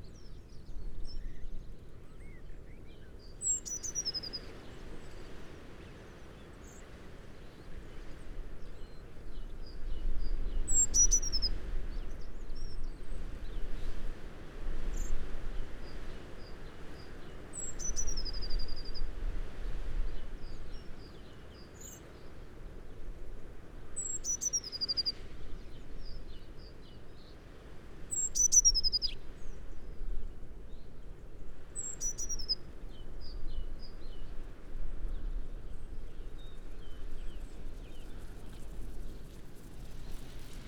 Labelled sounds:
Eurasian Blue Tit (Cyanistes caeruleus)
- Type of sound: call